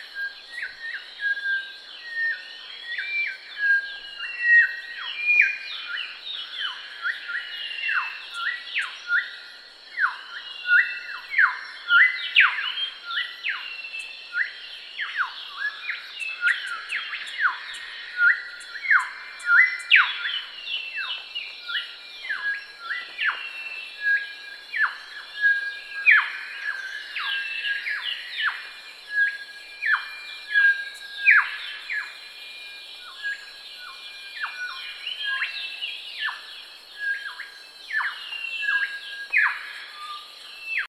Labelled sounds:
Oriole Whistler (Pachycephala orioloides)
- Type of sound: song